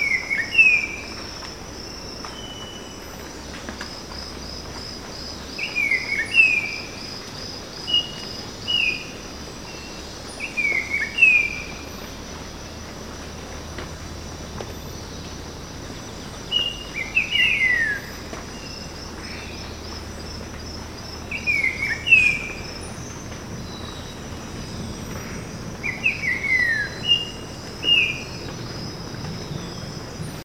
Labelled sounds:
Slate-colored Grosbeak (Saltator grossus)
- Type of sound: song